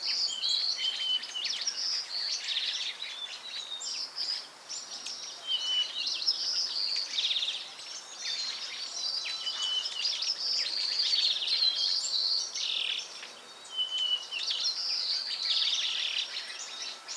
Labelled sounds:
White-crowned Sparrow (Zonotrichia leucophrys)
- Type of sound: song